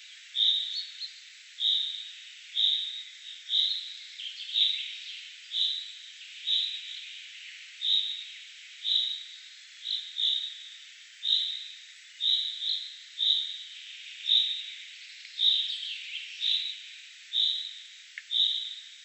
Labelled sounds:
Common Chaffinch (Fringilla coelebs)